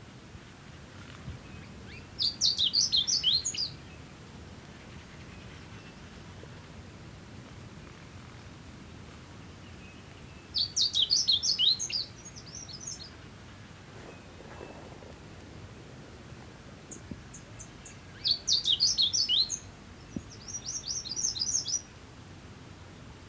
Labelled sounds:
Ecuadorian Seedeater (Amaurospiza aequatorialis)
- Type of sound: song